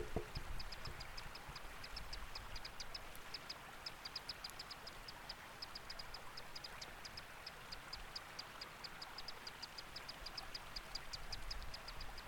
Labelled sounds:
Eurasian Wren (Troglodytes troglodytes)
- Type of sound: alarm call, call
- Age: adult
- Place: Camas Pliasgaig, Isle of Rum, Scotland, United Kingdom
- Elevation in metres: 30
- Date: 2021-04-11 13:10